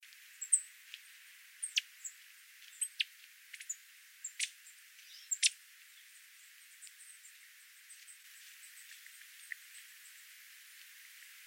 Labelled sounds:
Golden-crowned Tanager (Iridosornis rufivertex)
- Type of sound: call
- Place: Zamora-Chinchipe: Tapichalaca reserve, Ecuador
- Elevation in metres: 2500
- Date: 2015-07-18 15:00